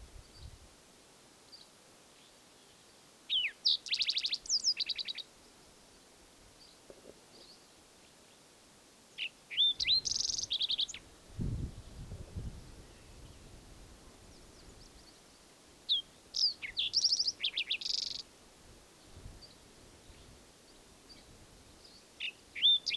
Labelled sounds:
Green-tailed Towhee (Pipilo chlorurus)
- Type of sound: song